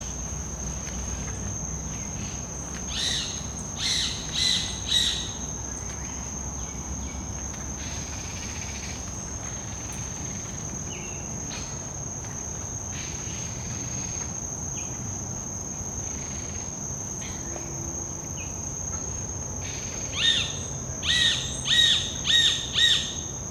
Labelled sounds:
Roadside Hawk (Rupornis magnirostris)
- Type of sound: song
- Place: Ciudad Merliot, Antiguo Cuscatlán, La Libertad, El Salvador
- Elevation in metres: 850
- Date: 2016-09-23 15:30
- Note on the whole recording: Un individuo juvenil, vocalizando. Una bandada de Turdus grayi lo acosó hasta que se retiró del sitio